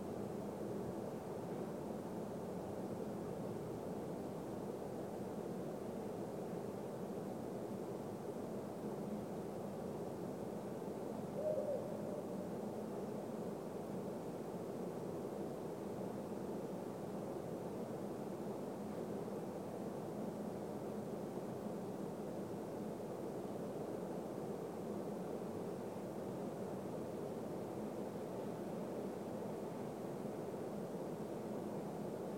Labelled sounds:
Himalayan Owl (Strix nivicolum)
- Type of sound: song